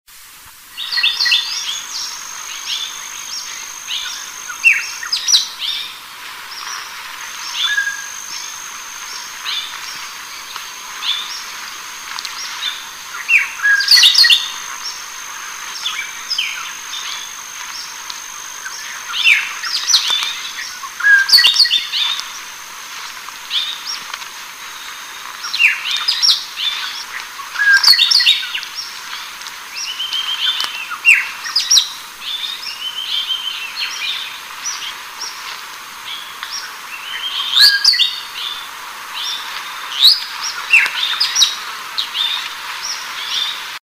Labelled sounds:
Golden-winged Cacique (Cacicus chrysopterus)
- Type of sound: song
- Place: Parque Provincial Cruce Caballero, San Pedro, Misiones, Argentina
- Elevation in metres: 650
- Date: 2007-04-10